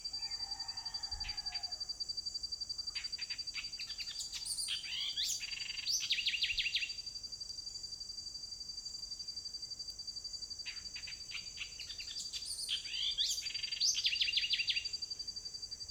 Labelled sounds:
House Wren (Troglodytes aedon)
- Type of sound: song
- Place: Portobelo, Provincia de Colón, Panama
- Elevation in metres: 70
- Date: 2017-09-23 09:00
- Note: ID help please